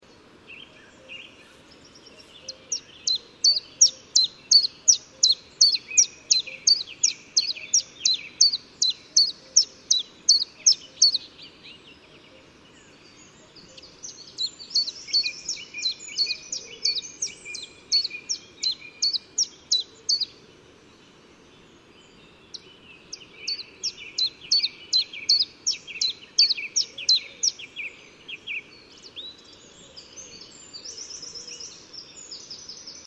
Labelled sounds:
Common Chiffchaff (Phylloscopus collybita)
- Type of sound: song
- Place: Sant Andreu de la Vola, Osona, Catalunya, Spain
- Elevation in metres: 800
- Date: 2021-05-08 10:00